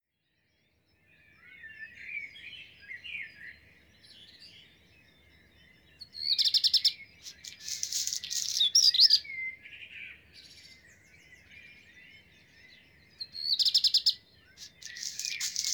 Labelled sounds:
Black Redstart (Phoenicurus ochruros)
- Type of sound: song
- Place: Hochdorf / Enz, Baden-Württemberg, Germany
- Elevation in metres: 360
- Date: 2017-04-30 05:20
- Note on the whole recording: Perched on rooftop. Village. Probably same bird as XC367991